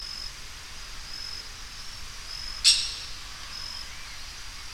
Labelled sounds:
Squirrel Cuckoo (Piaya cayana)
- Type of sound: call
- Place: Angra dos Reis, Rio de Janeiro, Brazil
- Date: 2004-07-25 16:00
- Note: ID certainty 100%. (Archiv. tape 324 side A track 39 seq. C)